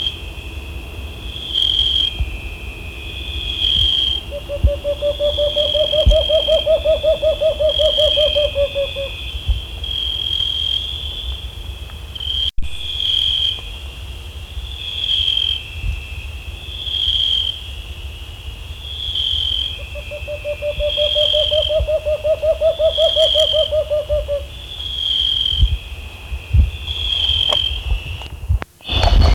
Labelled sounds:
Cinnamon Screech Owl (Megascops petersoni)
- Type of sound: song